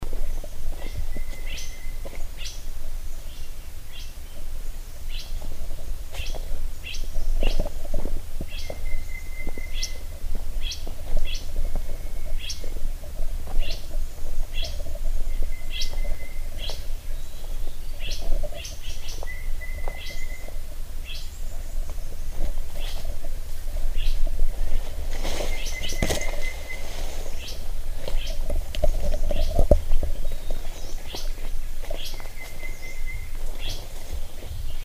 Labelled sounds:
Cachar Bulbul (Iole cacharensis)
- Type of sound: call
- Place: Rangamati Sadar Upazila, Rangamati Hill District, Chittagong Division, Bangladesh
- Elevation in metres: 190
- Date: 2013-11-27 10:00